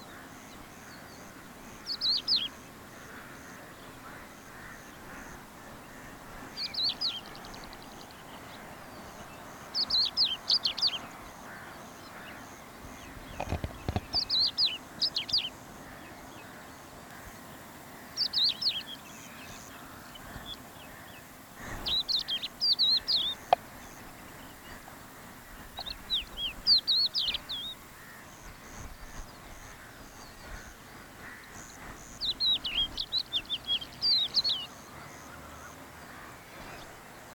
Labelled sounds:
Malabar Lark (Galerida malabarica)
- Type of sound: song